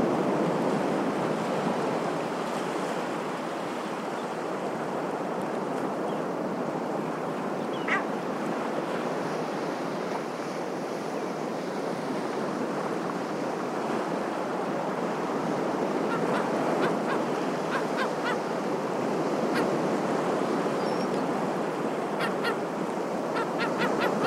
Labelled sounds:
Heermann's Gull (Larus heermanni)
- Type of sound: call